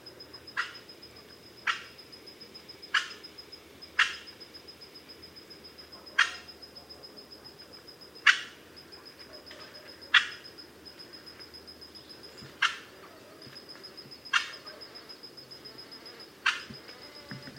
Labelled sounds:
Crested Oropendola (Psarocolius decumanus)
- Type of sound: call
- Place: Affluentes, Peru
- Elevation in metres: 1500
- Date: 2015-07-01 10:00